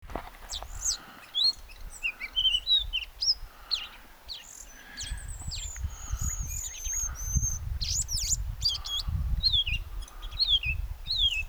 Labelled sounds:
Kalahari Scrub Robin (Cercotrichas paena)
- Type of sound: call, imitation
- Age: adult
- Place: Bankfontein farm along Berg river, Luckhof, Free State, South Africa
- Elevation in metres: 1200
- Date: 2022-08-24 07:00
- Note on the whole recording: singing bird gave imitations